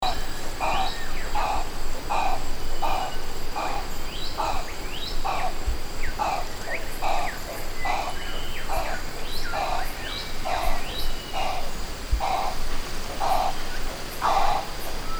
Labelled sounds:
Buff-headed Coucal (Centropus milo)
- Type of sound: call
- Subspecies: milo
- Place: Mt Austen, Guadalcanal, Solomon Islands
- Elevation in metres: 280
- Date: 2015-09-20 07:02